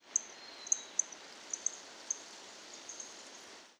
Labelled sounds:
Rustic Bunting (Emberiza rustica)
- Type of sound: flight call
- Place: Sönnerstgrundet, Umeå, Västerbottens län, Sweden
- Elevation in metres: 0
- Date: 2021-08-27 07:30